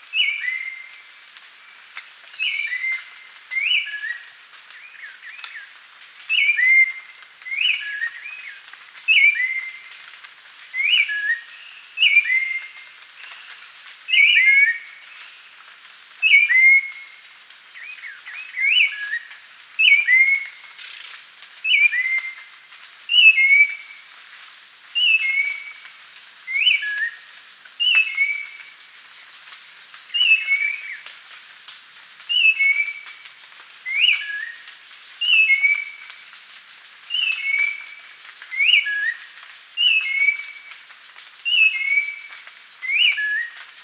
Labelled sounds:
White-breasted Wood Wren (Henicorhina leucosticta)
- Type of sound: song